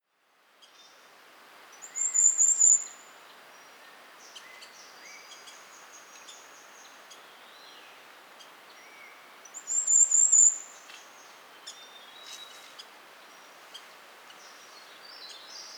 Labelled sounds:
Yellow-breasted Warbler (Phylloscopus montis)
- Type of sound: call, song
- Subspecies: montis
- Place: Mount Kinabalu power station, Sabah, Borneo, Malaysia
- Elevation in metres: 1900
- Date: 2017-12-30 07:07
- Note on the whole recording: Songs when perched interspersed with 'pip' calls when taking off to move between sites, as though grunting with effort to set it's little body into motion